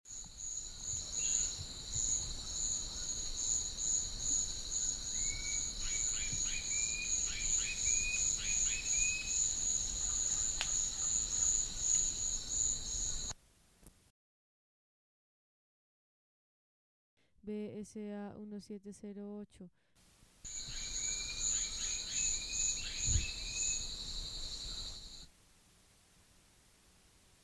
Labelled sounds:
Bronzy Jacamar (Galbula leucogastra)
- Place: PNN Chiribiquete, mesay Alto, Colombia
- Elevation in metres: 350
- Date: 2000-01-01